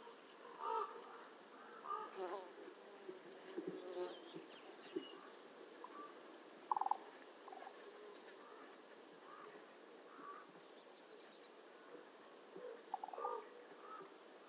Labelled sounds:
Chihuahuan Raven (Corvus cryptoleucus)
- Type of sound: call